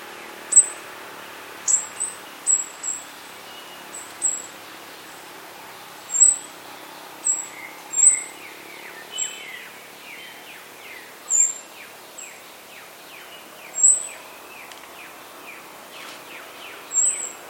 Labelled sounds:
Black-fronted Flowerpecker (Dicaeum igniferum)
- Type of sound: call
- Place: Golo Lusang, Flores, Indonesia
- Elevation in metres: 1100
- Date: 2015-07-14 16:00